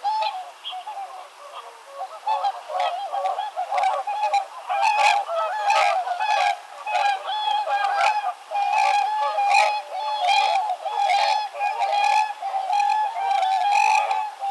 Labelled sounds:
Whooper Swan (Cygnus cygnus)